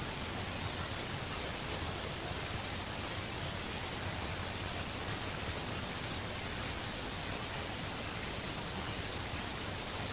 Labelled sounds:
Tawny Owl (Strix aluco)